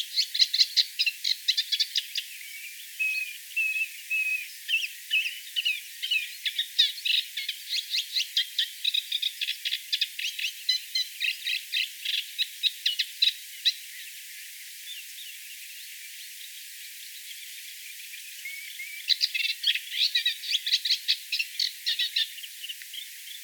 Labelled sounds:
Moustached Warbler (Acrocephalus melanopogon)
- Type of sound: song